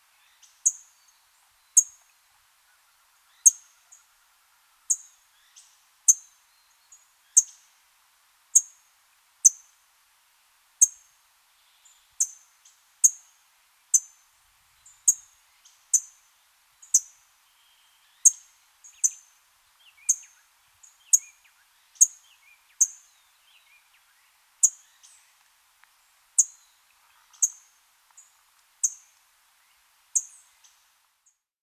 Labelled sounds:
White-headed Brushfinch (Atlapetes albiceps)
- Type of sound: call